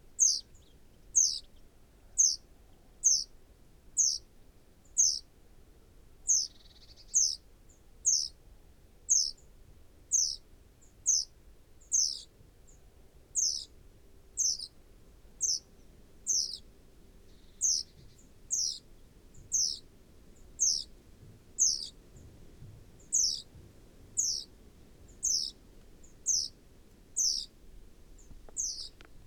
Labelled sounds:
Great Tit (Parus major)
- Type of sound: call